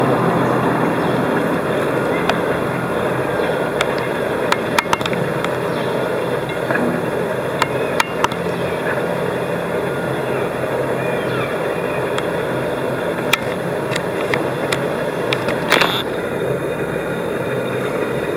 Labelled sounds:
Crested Honey Buzzard (Pernis ptilorhynchus)
- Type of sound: song
- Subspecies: torquatus
- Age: juvenile
- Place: Tanah Merah (near Singapore), Singapore
- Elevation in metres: 10
- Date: 2020-05-05 08:41